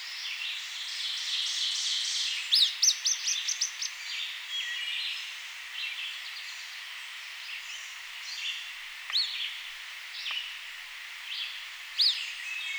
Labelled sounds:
Acadian Flycatcher (Empidonax virescens)
- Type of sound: call